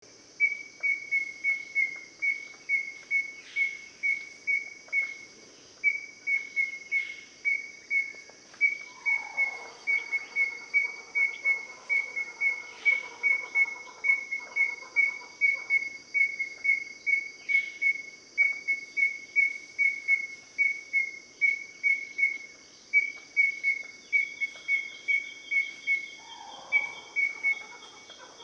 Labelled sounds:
Grey-headed Robin (Heteromyias cinereifrons)
- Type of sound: song
- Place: East Barron, Queensland, Australia
- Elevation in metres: 700
- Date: 2011-11-03 17:30